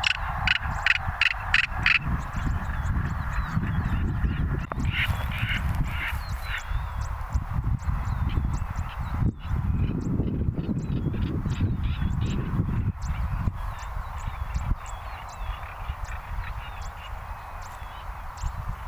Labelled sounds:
Rufous-naped Lark (Mirafra africana)
- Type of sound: call